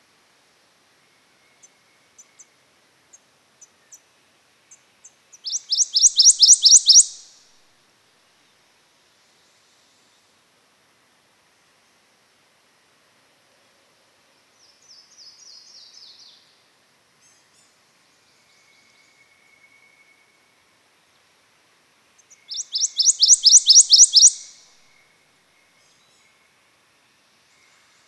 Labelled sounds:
Prothonotary Warbler (Protonotaria citrea)